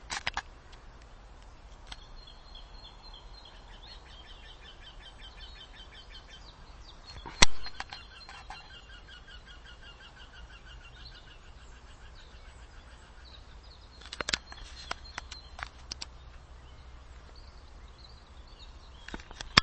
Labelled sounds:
Eurasian Wryneck (Jynx torquilla)
- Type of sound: song
- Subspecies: torquilla
- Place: Gmina Kęty (near Kęty), Powiat oświęcimski, Małopolskie, Poland
- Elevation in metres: 280
- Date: 2019-04-25 19:00